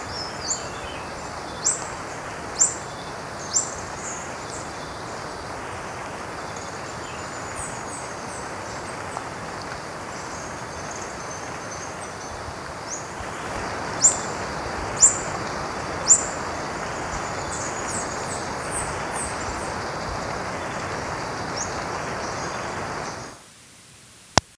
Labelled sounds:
Yellow-olive Flatbill (Tolmomyias sulphurescens)
- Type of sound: call